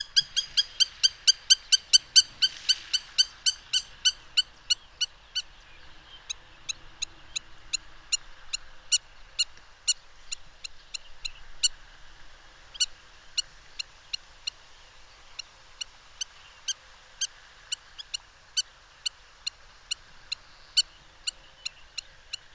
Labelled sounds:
Spur-winged Lapwing (Vanellus spinosus)
- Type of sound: alarm call, flight call
- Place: Bik'at Beit She'an (near Kfar Ruppin), North District, Israel
- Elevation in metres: -250
- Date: 2019-04-06 09:00
- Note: wildtronics mono amplified Tascam Dr 05 Audacity normalized -2db, aufilter